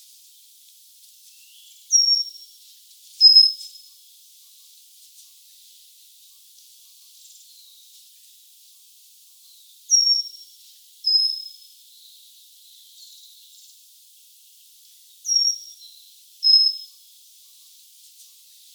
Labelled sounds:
Pygmy Cupwing (Pnoepyga pusilla)
- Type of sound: song
- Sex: male
- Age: adult
- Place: Above Khellong, India
- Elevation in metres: 900
- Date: 2024-02-21 07:30
- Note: three phrases of song